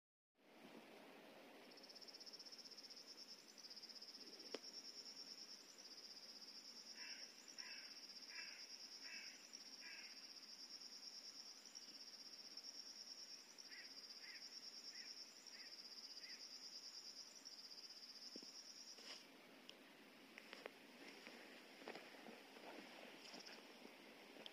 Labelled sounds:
River Warbler (Locustella fluviatilis)
- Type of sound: song
- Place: Unstrut-Hainich-Kreis (near Bad Langensalza), Thüringen, Germany
- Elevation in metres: 170
- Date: 2018-06-05 22:08
- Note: Interesting song modulation between normal sequels and fast sequels reminding of slow Tettigonia cantans at lower temperature